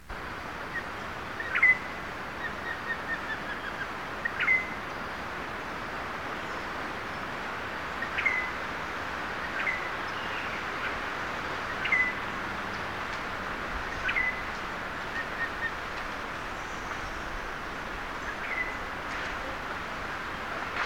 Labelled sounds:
White-streaked Antvireo (Dysithamnus leucostictus)
- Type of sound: song
- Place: Rancho Grande area, Aragua, Venezuela
- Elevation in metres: 1200
- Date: 1990-11-15
- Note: ID certainty 90%. (Archiv. tape 31 side A track 10 seq. A)